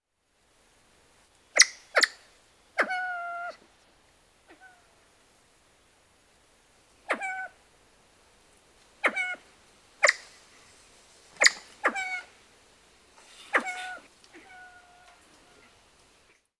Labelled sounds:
Siamese Fireback (Lophura diardi)
- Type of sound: call
- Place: Thailand-, Thailand
- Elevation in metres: 900
- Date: 2017-12-04 08:30